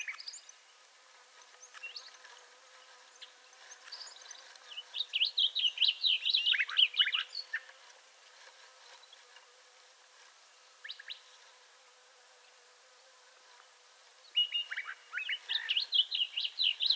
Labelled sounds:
Curve-billed Thrasher (Toxostoma curvirostre)